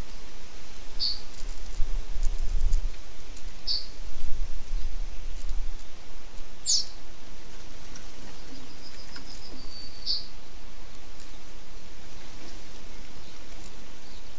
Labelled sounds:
Yellowhammer (Emberiza citrinella)
- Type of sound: call